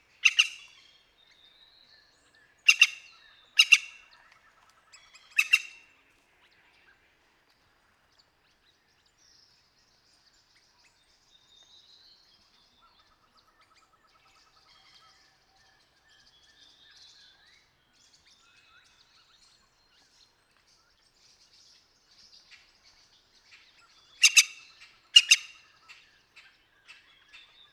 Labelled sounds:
White-tailed Jay (Cyanocorax mystacalis)